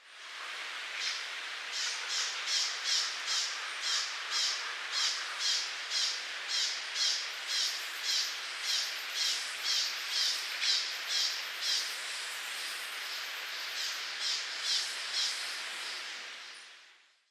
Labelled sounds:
Pale-yellow Robin (Tregellasia capito)
- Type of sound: call
- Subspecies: capito
- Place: Whian Whian, New South Wales, Australia
- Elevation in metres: 200
- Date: 2015-05-26 17:00